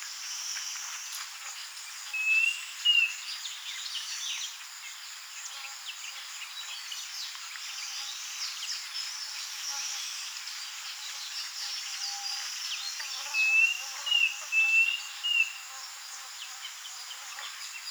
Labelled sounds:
Klaas's Cuckoo (Chrysococcyx klaas)
- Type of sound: song
- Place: Campala, Quebo, Tombali, Guinea-Bissau
- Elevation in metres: 30
- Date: 2023-06-12 12:00